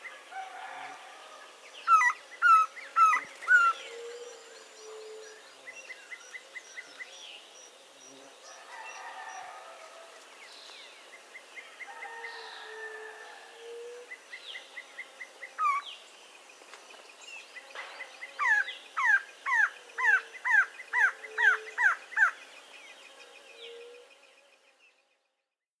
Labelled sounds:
Barred Antshrike (Thamnophilus doliatus)
- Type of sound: call
- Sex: male
- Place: Mana Dulce, Cundinamarca, Colombia
- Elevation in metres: 380
- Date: 2020-06-24 07:00